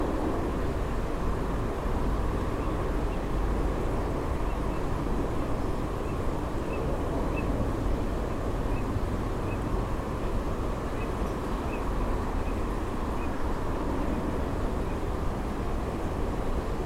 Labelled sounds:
Eurasian Teal (Anas crecca)
- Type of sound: flight call, nocturnal flight call
- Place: Great Britain (near Winchester), Hampshire, England, United Kingdom
- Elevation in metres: 40
- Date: 2020-04-05 20:54